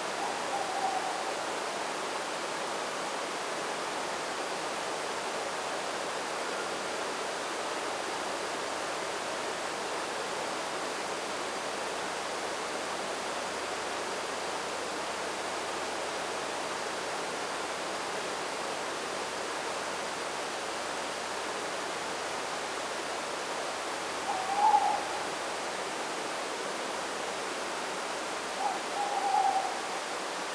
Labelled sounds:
Tawny Owl (Strix aluco)
- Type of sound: song